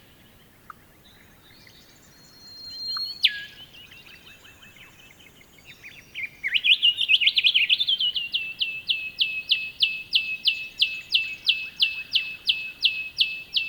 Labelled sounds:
Rufous Whistler (Pachycephala rufiventris)
- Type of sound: dawn song